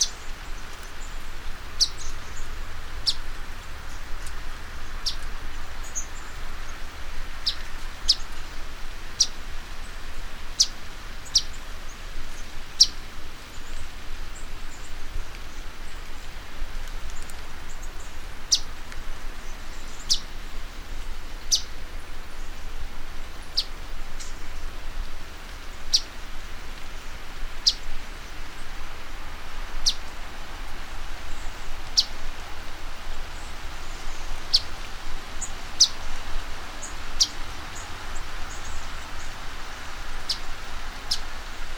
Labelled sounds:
American Yellow Warbler (Setophaga aestiva)
- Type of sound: call